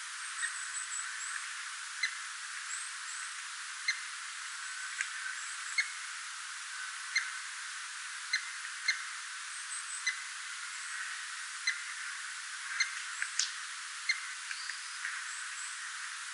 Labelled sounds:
Grey-headed Woodpecker (Picus canus)
- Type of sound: call